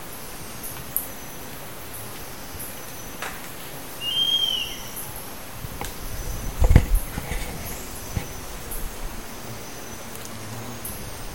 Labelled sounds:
Scaled Fruiteater (Ampelioides tschudii)
- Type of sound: call